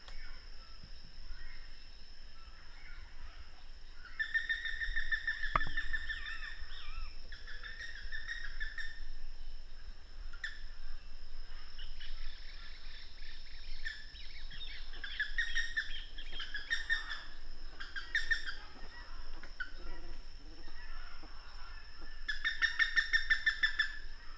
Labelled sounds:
Plumbeous Ibis (Theristicus caerulescens)
- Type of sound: song